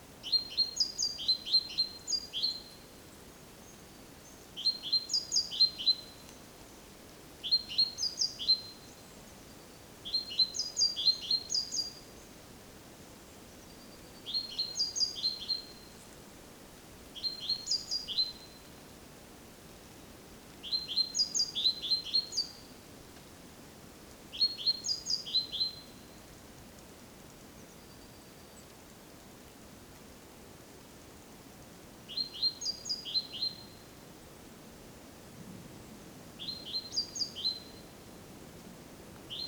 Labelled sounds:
Great Tit (Parus major)
- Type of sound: song